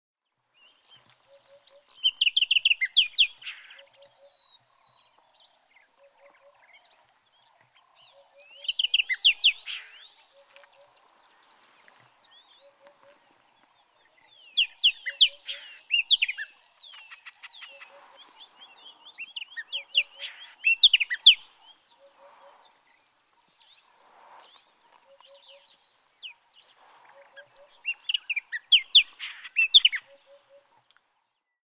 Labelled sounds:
Chestnut-vented Warbler (Curruca subcoerulea)